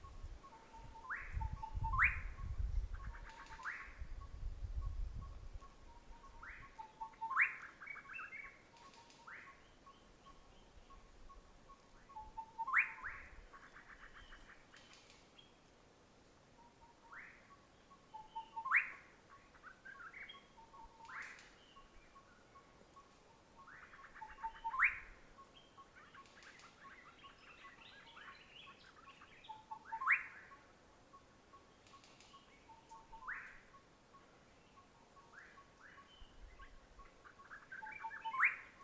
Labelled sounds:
Gorgeous Bushshrike (Telophorus viridis)
- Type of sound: song
- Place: Kinjila, Angola
- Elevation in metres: 1100
- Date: 2023-08-08 11:00